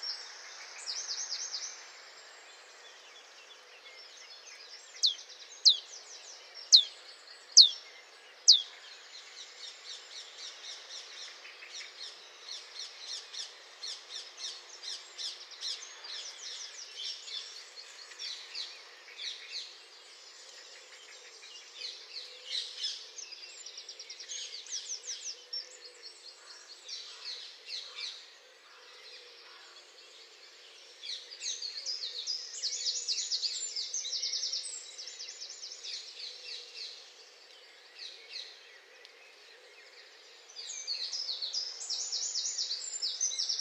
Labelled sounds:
Marsh Warbler (Acrocephalus palustris)